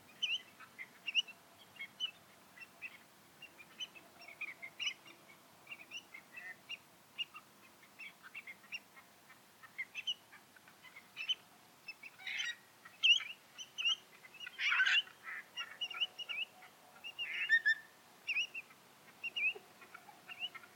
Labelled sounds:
Spotted Redshank (Tringa erythropus)
- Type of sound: call
- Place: De Zoom - Kalmthoutse Heide (near Essen), Antwerpen, Vlaanderen, Belgium
- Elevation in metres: 20
- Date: 2019-08-09 00:00